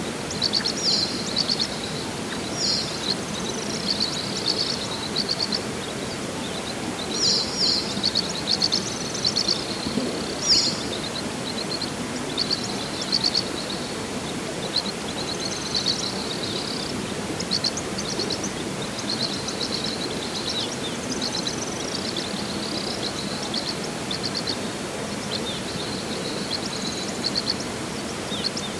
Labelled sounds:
Scale-throated Earthcreeper (Upucerthia dumetaria)
- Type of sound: dawnsong